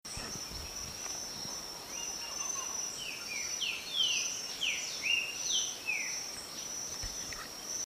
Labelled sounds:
Green-winged Saltator (Saltator similis)
- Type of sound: song
- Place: Teixeiras, Minas Gerais, Brazil
- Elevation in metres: 700
- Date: 2013-11-15 08:00